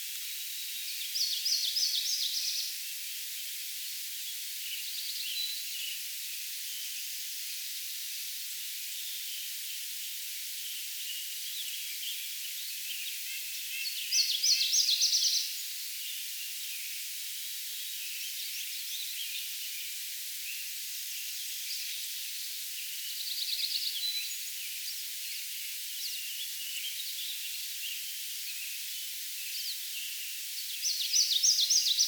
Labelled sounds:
Nashville Warbler (Leiothlypis ruficapilla)
- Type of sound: song